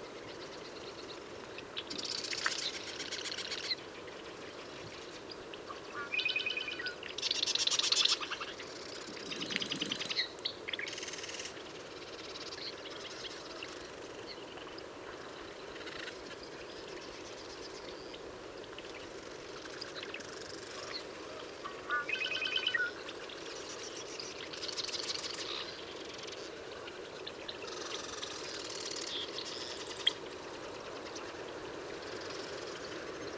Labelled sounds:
Marsh Wren (Cistothorus palustris)
- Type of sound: song